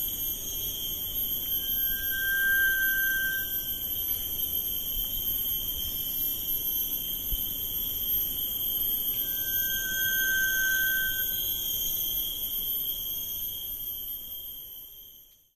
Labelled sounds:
Rail-babbler (Eupetes macrocerus)